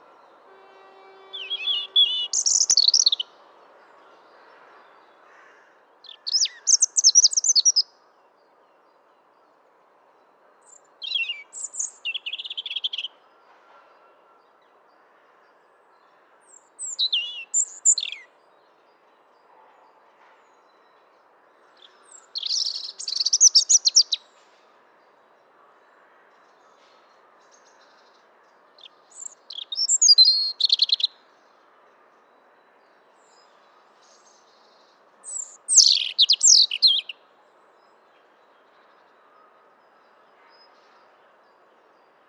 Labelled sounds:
European Robin (Erithacus rubecula)
- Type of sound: song